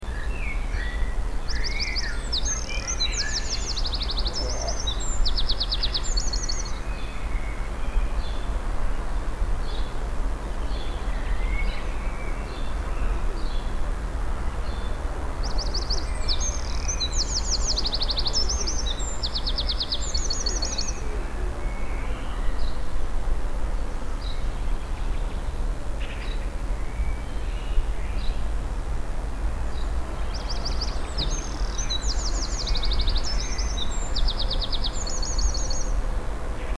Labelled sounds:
Eurasian Wren (Troglodytes troglodytes)
- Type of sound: song
- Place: F44 - LA-CHAPELLE-SUR-ERDRE, center, France
- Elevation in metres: 30
- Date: 2013-05-22 07:30
- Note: far away. some parasitic noise due to bad cable